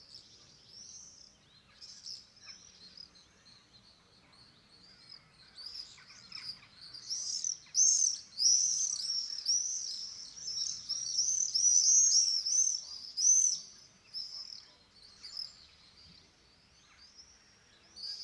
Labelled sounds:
Common Swift (Apus apus)
- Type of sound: flight call